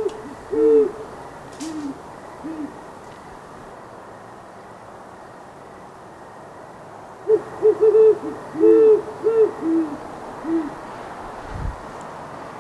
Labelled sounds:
Great Horned Owl (Bubo virginianus)
- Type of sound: song